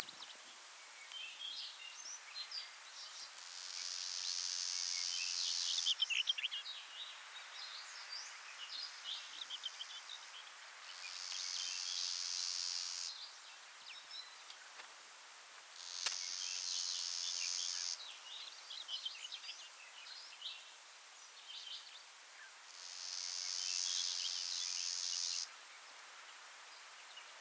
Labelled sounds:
Chinese Bush Warbler (Locustella tacsanowskia)
- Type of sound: song
- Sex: male
- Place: Umnudelger, Khentii, Mongolia
- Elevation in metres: 1600
- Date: 2016-06-06 15:00